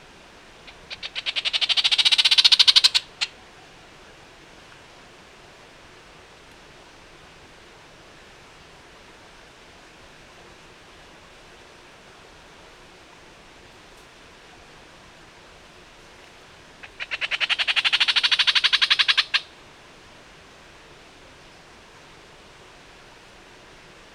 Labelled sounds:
Bolivian Recurvebill (Syndactyla striata)
- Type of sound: song
- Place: Refugio Los Volcanes, Santa Cruz, Bolivia
- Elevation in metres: 1100
- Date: 2013-08-15 06:15
- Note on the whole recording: natural vocalization; song from a bird at dusk (it was almost too dark to see it), as it moved through dense undergrowth of tall forest mixed with some chusquea bamboo near a small stream